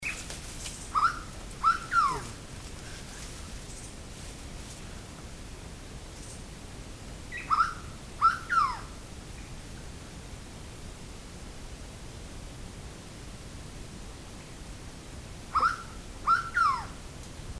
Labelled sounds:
Hooded Berryeater (Carpornis cucullata)
- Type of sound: song
- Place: Brazil Boraceia Biological Station, SP state, Brazil
- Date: 2003-04-06